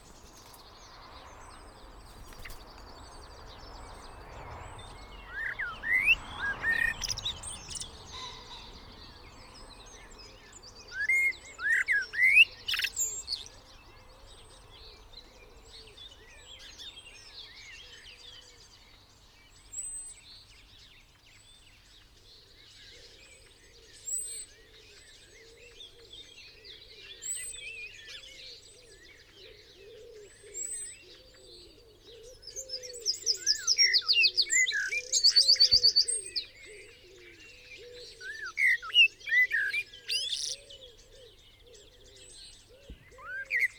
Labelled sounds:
Common Blackbird (Turdus merula)